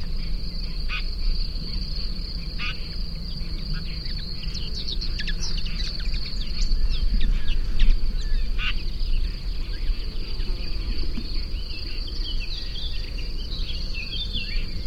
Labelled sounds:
Red-backed Shrike (Lanius collurio)
- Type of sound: call